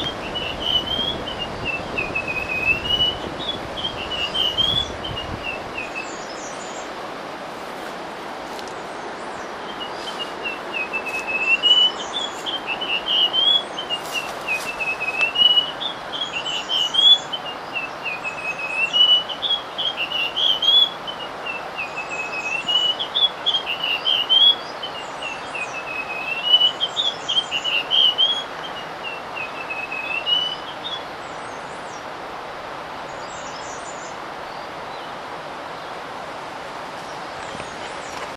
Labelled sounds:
Russet-crowned Warbler (Myiothlypis coronata)
- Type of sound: song